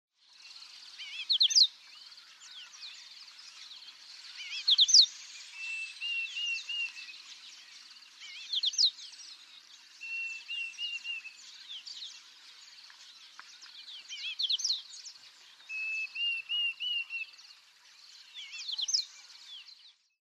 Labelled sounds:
Yellow-fronted Canary (Crithagra mozambica)